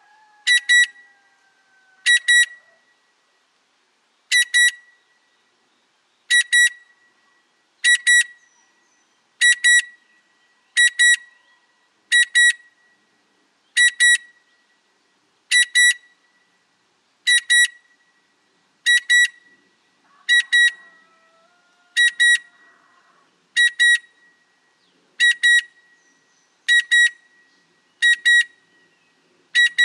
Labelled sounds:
Chestnut-winged Cuckoo (Clamator coromandus)